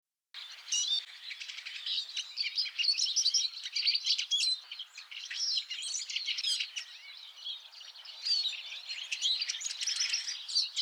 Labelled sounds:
Eurasian Siskin (Spinus spinus)
- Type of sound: call, song
- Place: Hofstetten (Leitenberg), Landsberg am Lech, Oberbayern, Bayern, Germany
- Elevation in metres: 700
- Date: 2019-01-19 11:02
- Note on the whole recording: Since 10 days a group of Siskins (about 30) are present at the edge of the village in a little field wood and the garden across, where birds are feeded. A lot of snow has fallen. When the weather is bright, they are singing a lot